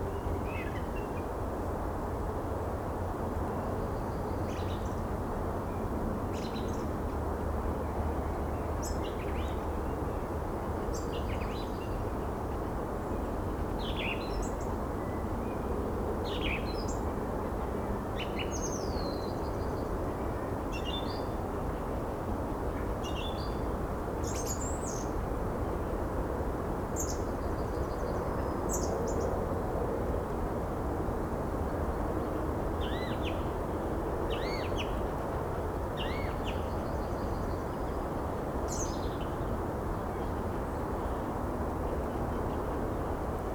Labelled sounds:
Song Thrush (Turdus philomelos)
- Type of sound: song